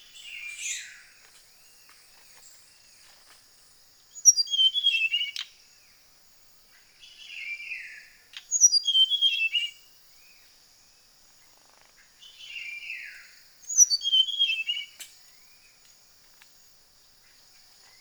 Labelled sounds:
Banggai Jungle Flycatcher (Cyornis pelingensis)
- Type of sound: song